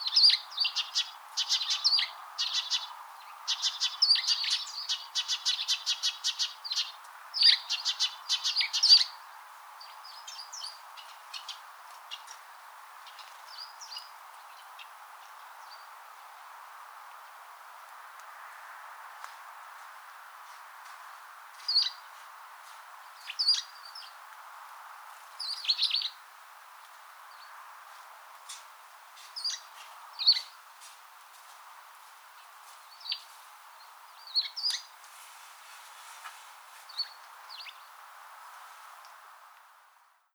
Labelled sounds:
Eurasian Tree Sparrow (Passer montanus)
- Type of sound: call